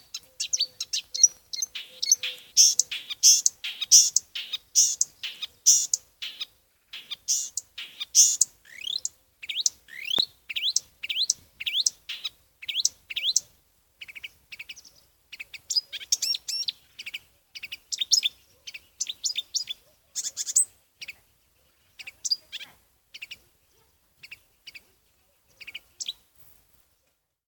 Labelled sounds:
Marsh Warbler (Acrocephalus palustris)
- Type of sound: song
- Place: Gassy-Pętla 01 (near Gassy), powiat piaseczyński, Mazowieckie, Poland
- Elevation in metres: 90
- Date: 2015-06-06 12:30